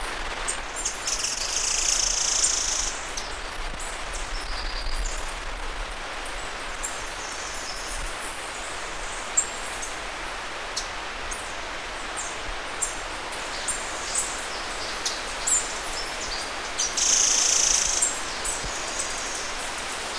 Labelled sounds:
Black-fronted Tyrannulet (Phylloscartes nigrifrons)
- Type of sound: song
- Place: Lower escalera, Bolivar, Venezuela
- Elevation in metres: 200
- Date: 1994-10-21 09:00
- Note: ID certainty 100%. (Archiv. tape 13 side A track 1 seq. A)